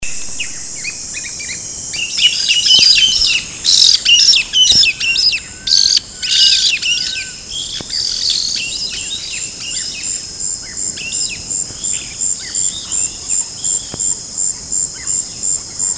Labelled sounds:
Black-headed Parrot (Pionites melanocephalus)
- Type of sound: call, flight call
- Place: San Lorenzo, Loreto, Peru
- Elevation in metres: 160
- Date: 2013-06-20 17:00
- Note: 4 small parrots, perched and then took off. Just glimpsed when they took off